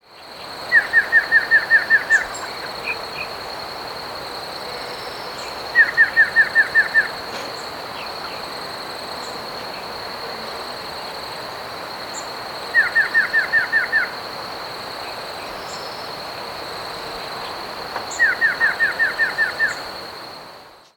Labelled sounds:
Variable Antshrike (Thamnophilus caerulescens)
- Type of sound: song
- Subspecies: caerulescens
- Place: Oberá, Oberá Department, Misiones Province, Argentina
- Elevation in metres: 260
- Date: 2023-07-22 07:00